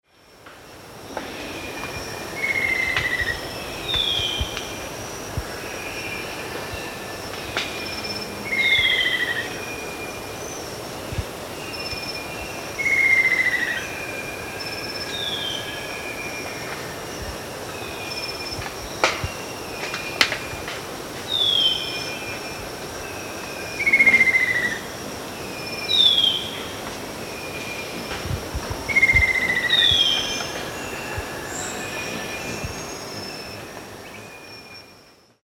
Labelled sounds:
Spot-crowned Antvireo (Dysithamnus puncticeps)
- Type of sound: call
- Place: Pichincha: Río Guaycuyacu, Ecuador
- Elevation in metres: 750
- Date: 2002-07-24 06:45